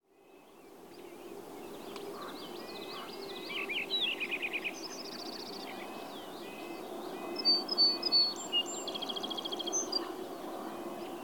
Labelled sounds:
Lincoln's Sparrow (Melospiza lincolnii)
- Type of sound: song
- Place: Murray Road North Bog, Canada
- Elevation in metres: 30
- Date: 2021-06-11 05:49